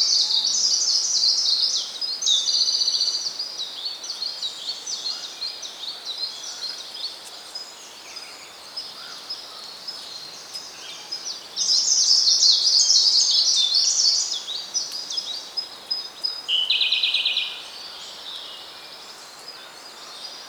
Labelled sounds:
Common Chiffchaff (Phylloscopus collybita)
- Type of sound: song